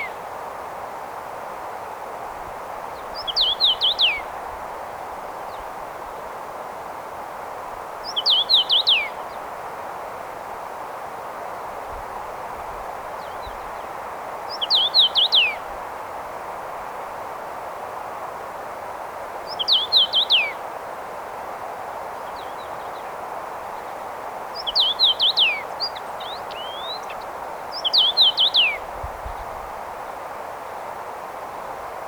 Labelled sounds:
Common Rosefinch (Carpodacus erythrinus)
- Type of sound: song